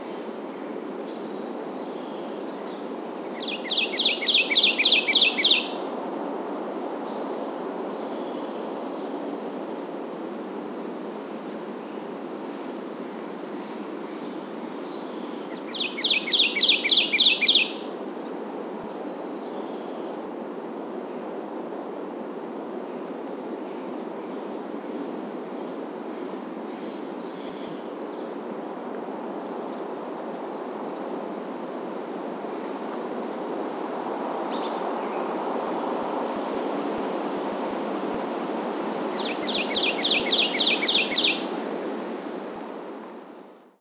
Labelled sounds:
Kentucky Warbler (Geothlypis formosa)
- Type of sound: song